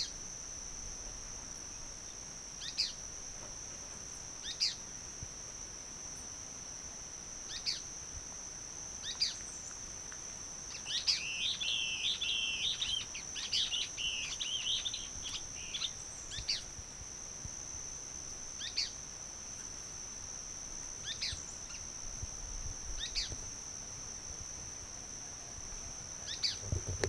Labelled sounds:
Pale-breasted Spinetail (Synallaxis albescens)
- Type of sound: song